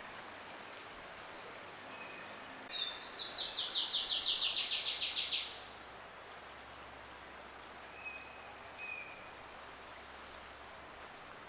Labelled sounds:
Buff-rumped Warbler (Myiothlypis fulvicauda)
- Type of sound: song